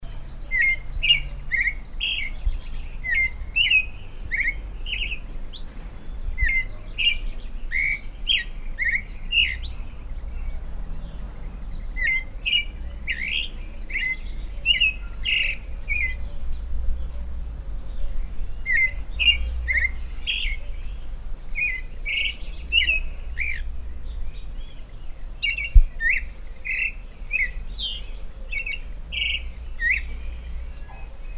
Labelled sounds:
Creamy-bellied Thrush (Turdus amaurochalinus)
- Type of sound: song
- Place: Belo Oriente, Belo Oriente, Minas Gerais, Brazil
- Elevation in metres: 260
- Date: 2015-09-25 15:00